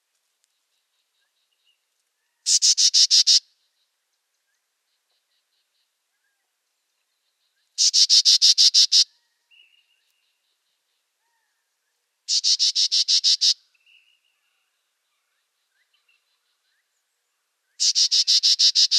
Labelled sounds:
Black-tailed Gnatcatcher (Polioptila melanura)